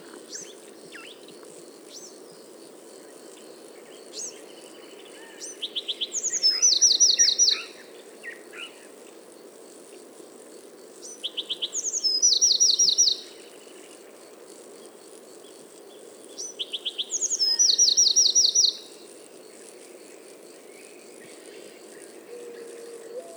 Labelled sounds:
Bewick's Wren (Thryomanes bewickii)